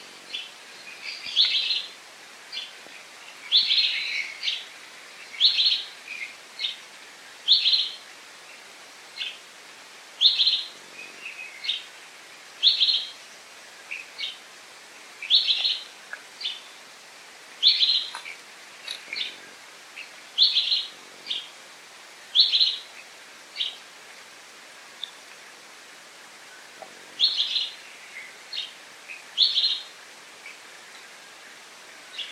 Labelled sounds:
Sooty-headed Tyrannulet (Phyllomyias griseiceps)
- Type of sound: song
- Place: inselberg Mamilihpan, Maripasoula, French Guiana
- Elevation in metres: 320
- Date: 2018-10-06 11:30